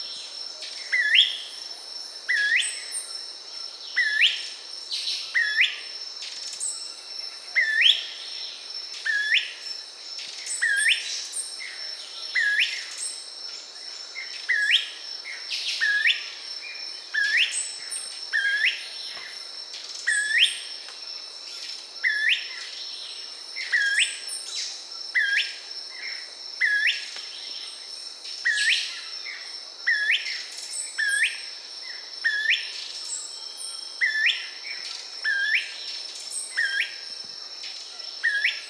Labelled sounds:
Blue-backed Manakin (Chiroxiphia pareola)
- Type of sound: call, song
- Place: Reserva Natural Palmarí, Rio Javarí, AM, Brazil
- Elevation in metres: 80
- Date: 2018-09-16 09:30